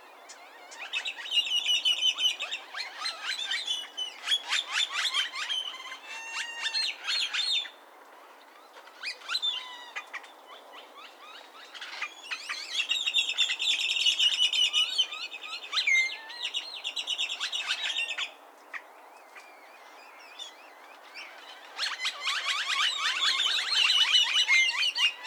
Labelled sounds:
Great-tailed Grackle (Quiscalus mexicanus)